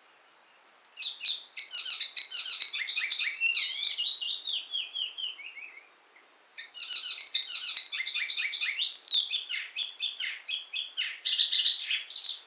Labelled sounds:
Icterine Warbler (Hippolais icterina)